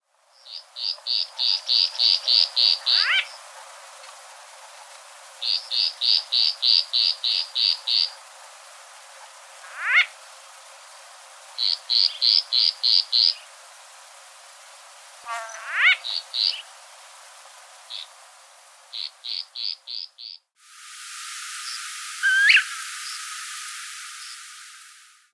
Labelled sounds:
White-fronted Bee-eater (Merops bullockoides)
- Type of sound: call
- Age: adult
- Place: JB Marks Local Municipality, Southern DC, North West, South Africa
- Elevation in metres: 1400
- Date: 2020-11-14 16:00
- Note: Bird sitting close by on fence. Makes usual, single call. Then there is slightly different call, recorded a bit later